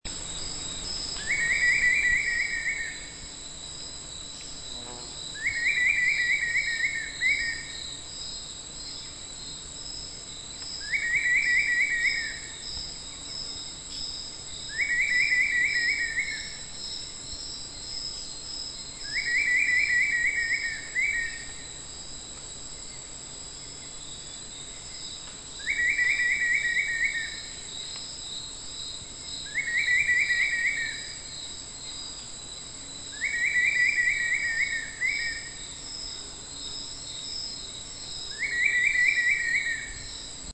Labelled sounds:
Bright-rumped Attila (Attila spadiceus)
- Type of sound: call
- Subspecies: uropygiatus
- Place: Parque Nacional do Pau Brasil, state of Bahia, Brazil
- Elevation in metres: 100
- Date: 2010-02-11 17:54